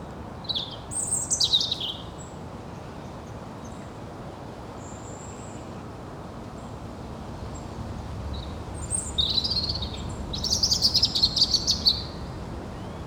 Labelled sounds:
European Robin (Erithacus rubecula)
- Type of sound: song